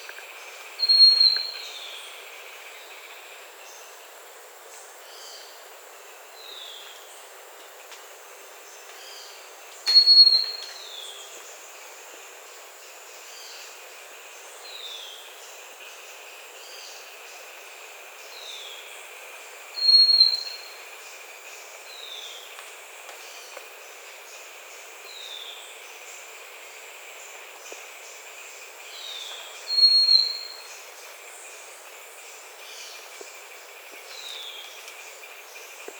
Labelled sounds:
Berlepsch's Tinamou (Crypturellus berlepschi)
- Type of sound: song
- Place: Rio Silanche Bird Sanctuary, Puerto Quito, Pichincha, Ecuador
- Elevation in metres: 400
- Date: 2023-09-29 10:30